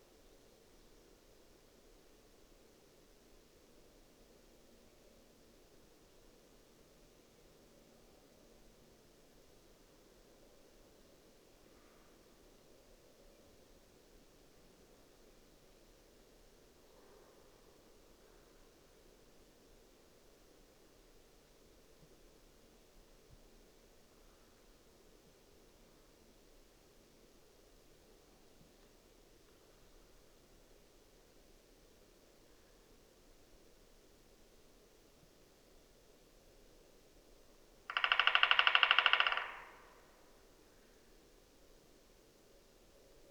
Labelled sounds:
Eurasian Three-toed Woodpecker (Picoides tridactylus)
- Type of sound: drumming